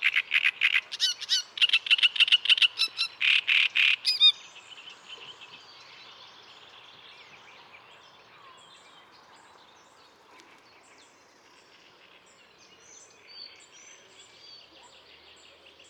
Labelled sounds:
Great Reed Warbler (Acrocephalus arundinaceus)
- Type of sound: song